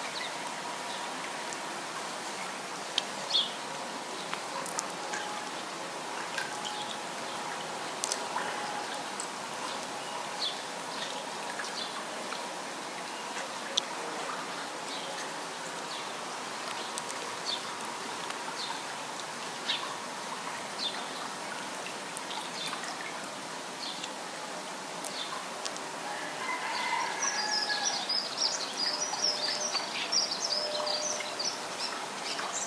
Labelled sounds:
Dunnock (Prunella modularis)
- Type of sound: song